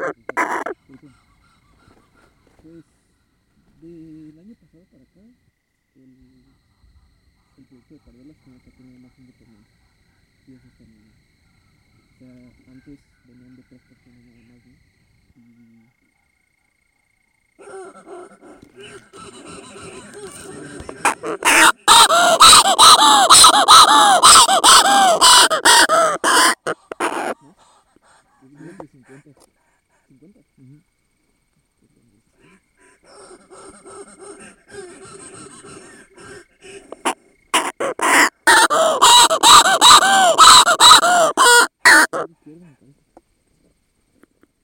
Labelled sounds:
Townsend's Shearwater (Puffinus auricularis)
- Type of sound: call